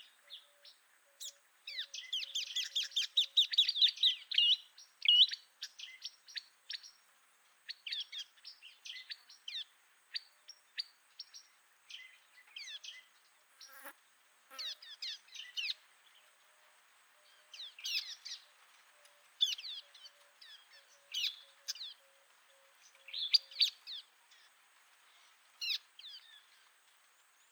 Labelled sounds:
Singing Cisticola (Cisticola cantans)